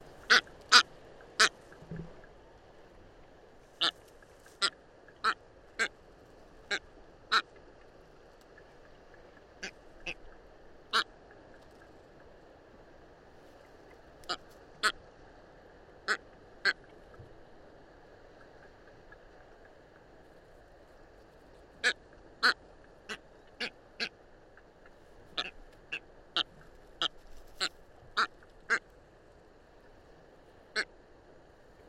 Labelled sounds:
Brown Booby (Sula leucogaster)
- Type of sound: call
- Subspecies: brewsteri
- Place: isla larga, PN Marietas, Nayarit, Mexico
- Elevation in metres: 10
- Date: 2016-09-16 17:30
- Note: wildtronics mono amplified DR05